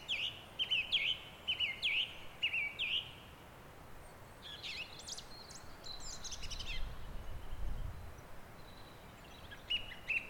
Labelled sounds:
Song Thrush (Turdus philomelos)
- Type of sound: song